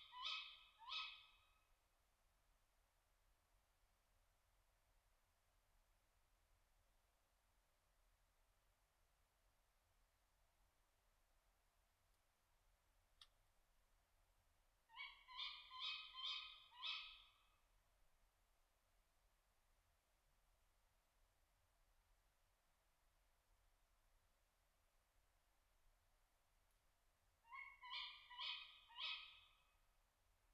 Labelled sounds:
Tawny Owl (Strix aluco)
- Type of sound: call